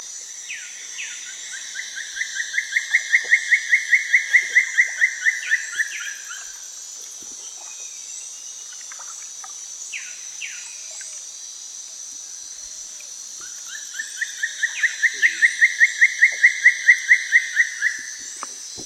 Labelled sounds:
Buff-throated Woodcreeper (Xiphorhynchus guttatus)
- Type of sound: song
- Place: Montsinéry-Tonnegrande, Rivière des Cascades, French Guiana
- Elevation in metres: 10
- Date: 2019-03-04 09:00